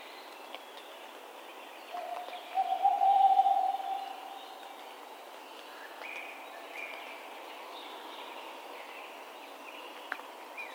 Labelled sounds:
Tawny Owl (Strix aluco)
- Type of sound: song